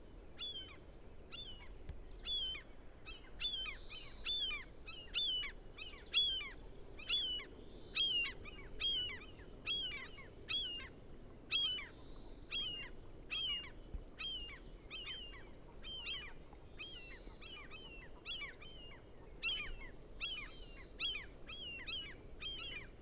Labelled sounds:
Common Gull (Larus canus)
- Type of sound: flight call